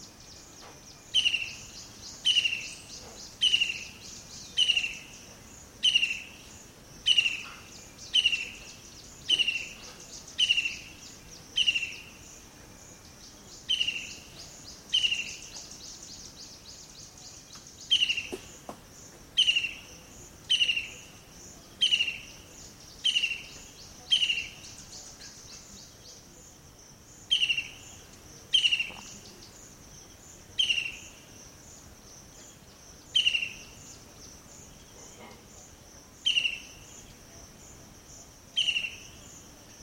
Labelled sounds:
Brown-hooded Kingfisher (Halcyon albiventris)
- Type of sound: call, song
- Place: Xanadu Farm, Lusaka, Zambia
- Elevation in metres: 1300
- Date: 2014-11-13 07:00